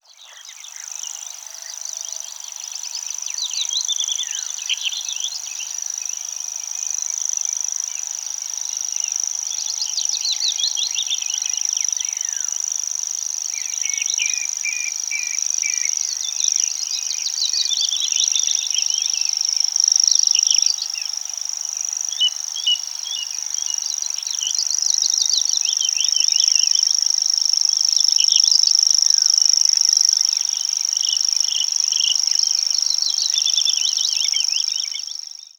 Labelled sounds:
Common Grasshopper Warbler (Locustella naevia)
- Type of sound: dawn song, song
- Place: Haaksbergerveen (near Haaksbergen), Haaksbergen, Overijssel, Netherlands
- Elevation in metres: 40
- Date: 2024-05-08 06:25